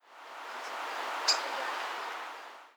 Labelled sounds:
Maui Alauahio (Paroreomyza montana)
- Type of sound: call
- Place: Hosmer Grove, Haleakala N. P., Maui, Hawaiian Is., USA, United States
- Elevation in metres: 2000
- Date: 2016-06-16 16:23
- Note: Seen in bushes along parking lot. Not a shy bird, but not very vocal